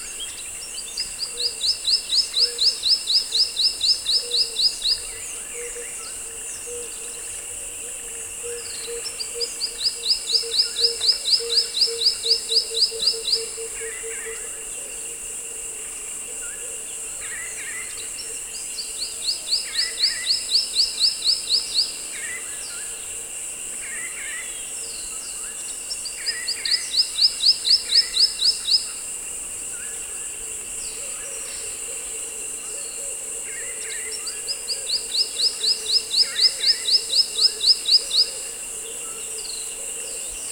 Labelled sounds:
Lemon-bellied Crombec (Sylvietta denti)
- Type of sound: call
- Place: Bobiri Butterfly Reserve, Ghana
- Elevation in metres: 220
- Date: 2018-02-12 09:00